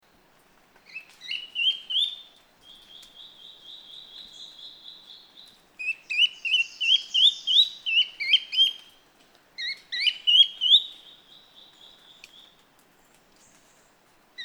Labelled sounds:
Grey-throated Leaftosser (Sclerurus albigularis)
- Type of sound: song
- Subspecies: zamorae
- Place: Puerto Minero, Zamora-Chinchipe, Ecuador
- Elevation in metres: 1350
- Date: 2012-04-05 08:00
- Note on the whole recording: agitated song in response to playback from the same bird as XC108395